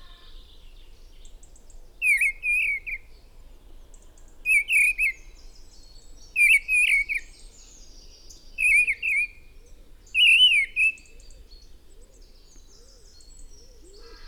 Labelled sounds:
Mistle Thrush (Turdus viscivorus)
- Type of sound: song